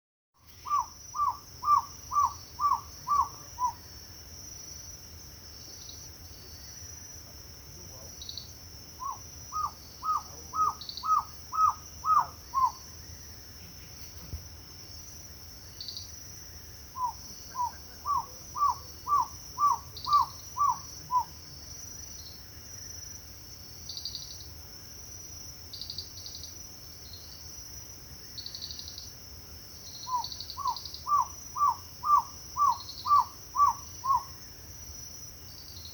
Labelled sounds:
African Barred Owlet (Glaucidium capense)
- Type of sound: call
- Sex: male
- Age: adult
- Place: Mzenga, Kisarawe, Pwani Region, Tanzania
- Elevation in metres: 140
- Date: 2021-04-22 14:30